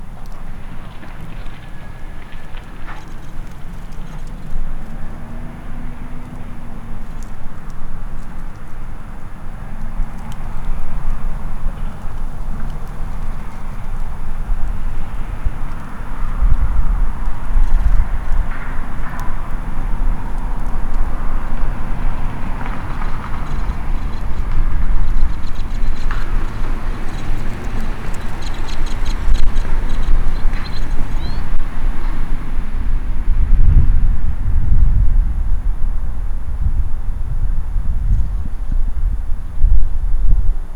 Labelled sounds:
Two-barred Crossbill (Loxia leucoptera)
- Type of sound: call
- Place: Ella Sharp Park, Jackson, MI, United States
- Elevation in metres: 280
- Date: 2012-02-05 16:31
- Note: Five individuals foraging in Picea spp